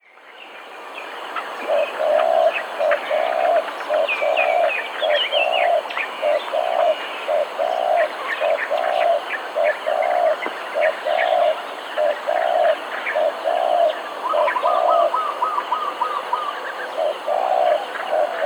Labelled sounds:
Spotted Dove (Spilopelia chinensis)
- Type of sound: call
- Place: Thai Samakkhi Village, Amphoe Wang Nam Khiao, Chang Wat Nakhon Ratchasima, Thailand
- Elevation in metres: 440
- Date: 2020-09-05 06:00